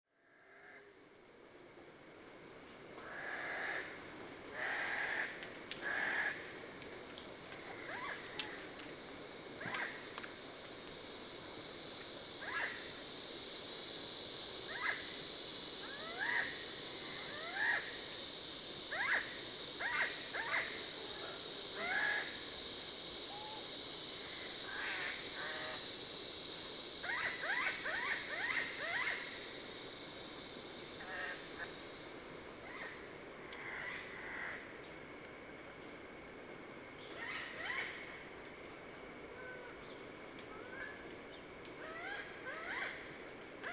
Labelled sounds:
Eclectus Parrot (Eclectus roratus)
- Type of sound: call
- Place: Lolobata National Park, Binagara Halmahera, Indonesia
- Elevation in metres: 190
- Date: 2015-01-06 17:22